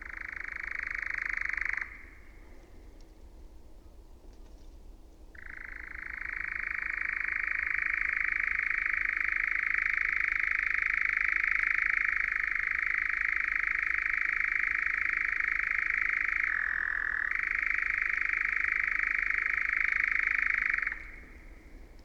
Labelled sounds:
European Nightjar (Caprimulgus europaeus)
- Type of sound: song